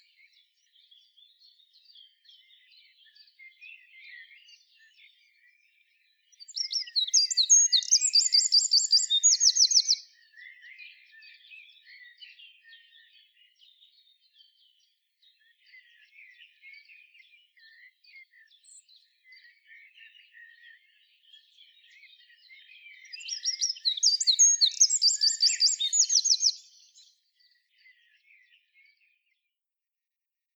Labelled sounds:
Eurasian Wren (Troglodytes troglodytes)
- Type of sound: song